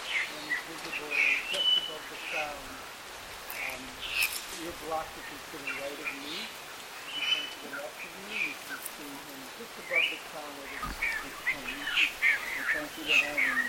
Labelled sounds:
Grey Friarbird (Philemon kisserensis)
- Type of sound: call